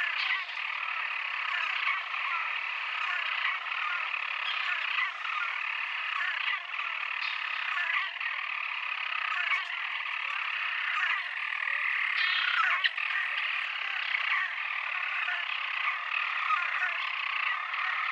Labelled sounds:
European Storm Petrel (Hydrobates pelagicus)